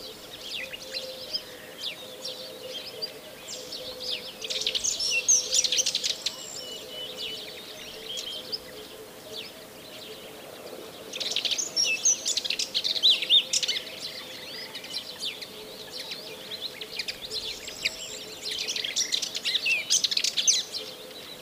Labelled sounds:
Eastern Subalpine Warbler (Curruca cantillans)
- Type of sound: song